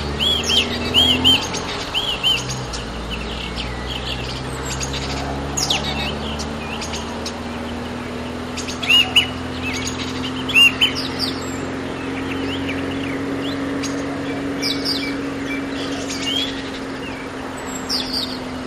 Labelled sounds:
Song Thrush (Turdus philomelos)
- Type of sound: song